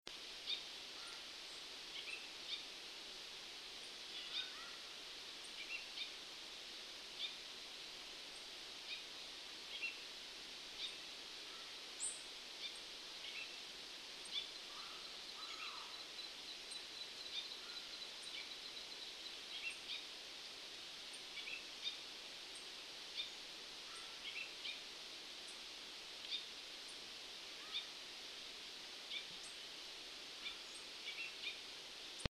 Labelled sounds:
Blue-naped Chlorophonia (Chlorophonia cyanea)
- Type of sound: song
- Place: Ribeirão Quati, Parque Nacional da Serra do Itajaí, Indaial, Santa Catarina, Brazil
- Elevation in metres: 600
- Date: 2009-05-17